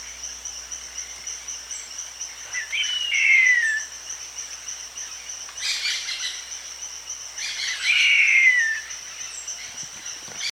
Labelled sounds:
Cinnamon Attila (Attila cinnamomeus)
- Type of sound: call